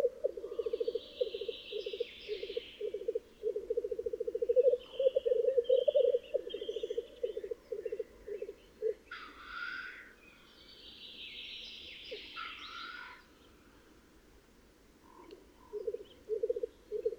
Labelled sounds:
Black Grouse (Lyrurus tetrix)
- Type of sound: song